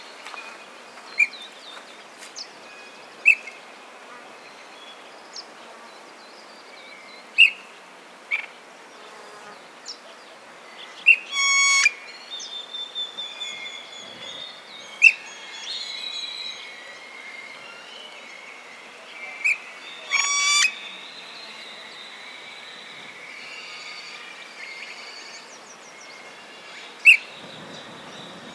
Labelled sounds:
Ash-throated Flycatcher (Myiarchus cinerascens)
- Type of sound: call
- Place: Butcher Jones Rec Site, Lake Saguaro, Maricopa County, Arizona, United States
- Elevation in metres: 460
- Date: 2015-04-28 10:40
- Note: High pass filter ran and amplified. Mesquite Bosque/picnic area. The Great-tailed Grackles calling were clipped from this recording and uploaded as XC284030